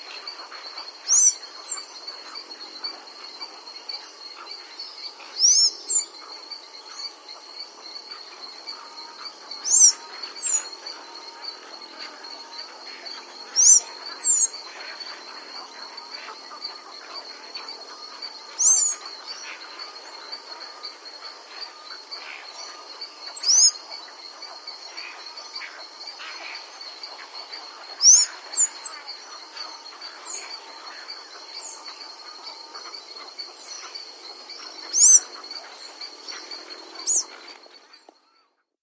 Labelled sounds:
Sayaca Tanager (Thraupis sayaca)
- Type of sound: call